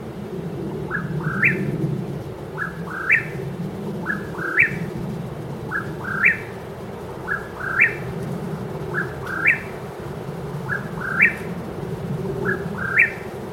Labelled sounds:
Mexican Whip-poor-will (Antrostomus arizonae)
- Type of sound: song
- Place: East Divide Trail mailbox camp on saddle between Paddy's River and High Creek, Galiuro Mountains, Graham County, Arizona, United States
- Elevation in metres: 2100
- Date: 2015-05-01 19:17
- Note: Bird calling in pine-oak/mixed conifer forest habitat. One of same individuals at XC277897 and XC277904. At least three males having territorial dispute in area